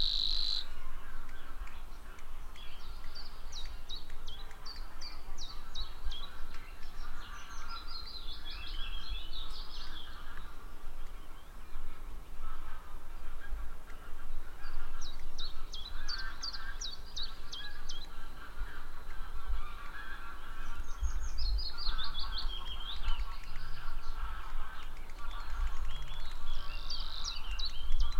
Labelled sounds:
Savi's Warbler (Locustella luscinioides)
- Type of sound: song